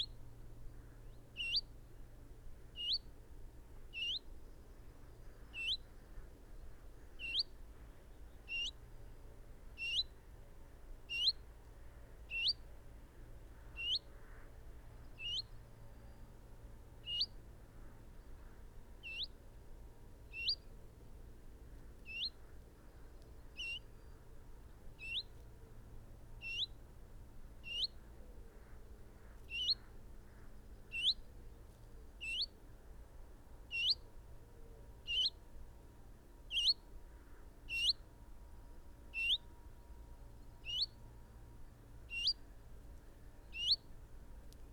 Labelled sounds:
Willow Warbler (Phylloscopus trochilus)
- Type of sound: call
- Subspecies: trochilus
- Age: adult
- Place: Ryedale District, (near Weaverthorpe), North Yorkshire, England, United Kingdom
- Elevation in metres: 90
- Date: 2020-08-03 07:41
- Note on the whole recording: Willow warbler call ... dpa 4060s in parabolic to Zoom H5 ... not edited ... background noise